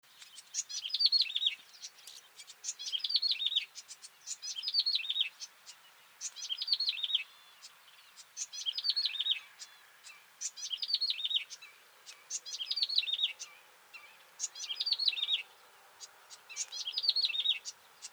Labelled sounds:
Yellow-bellied Prinia (Prinia flaviventris)
- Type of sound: song
- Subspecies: sonitans
- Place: Donggang Township, Pingtung County, Taiwan Province, Taiwan
- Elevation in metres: 0
- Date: 2017-05-18 08:00
- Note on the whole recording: This recording was made from the edge of the boardwalk that runs along the eastern side of Dapeng Bay, where there is a long row of small trees. This is the best recording of the Prinias that I obtained from more than a dozen recordings during an hour. This is a recording from the moment that the Prinia landed in a nearby tree and began singing until it stopped after several minutes and flew off